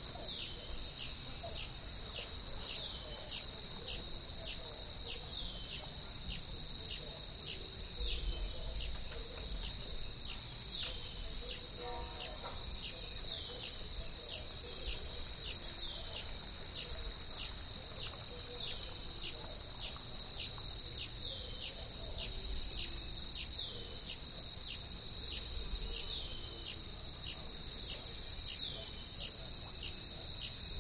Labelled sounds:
Lesser Violetear (Colibri cyanotus)
- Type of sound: song